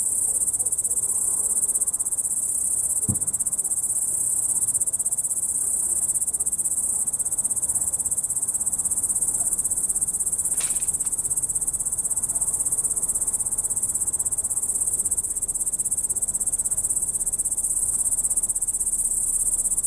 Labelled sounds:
Upland Green Bush-cricket (Tettigonia cantans)
- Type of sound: calling song